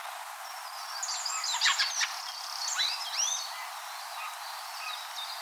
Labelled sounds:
Fieldfare (Turdus pilaris)
- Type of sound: call
- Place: Westbroek, De Bilt, Utrecht, Netherlands
- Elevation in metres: 0
- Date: 2019-03-26 13:30